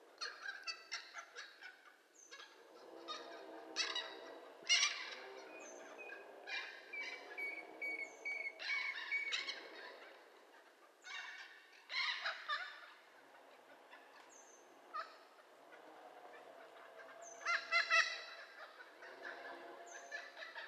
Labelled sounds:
Thick-billed Parrot (Rhynchopsitta pachyrhyncha)
- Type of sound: call